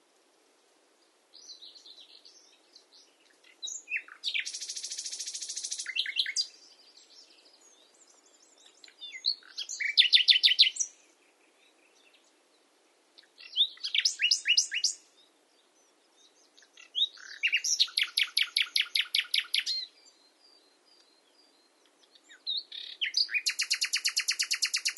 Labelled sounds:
Common Nightingale (Luscinia megarhynchos)
- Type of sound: song